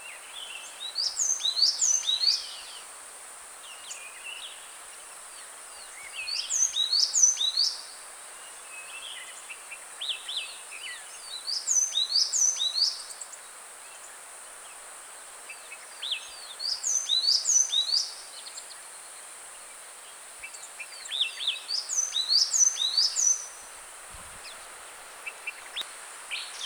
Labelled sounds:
Cabanis's Bunting (Emberiza cabanisi)
- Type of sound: song